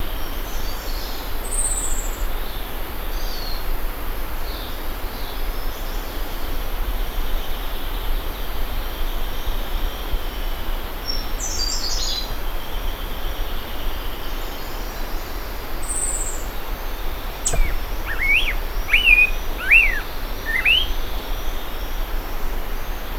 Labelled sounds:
White-throated Oxylabes (Oxylabes madagascariensis)
- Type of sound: call, song
- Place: Antsirabe, Sambava, Antsiranana Province, Madagascar
- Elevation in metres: 480
- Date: 2020-10-20 10:52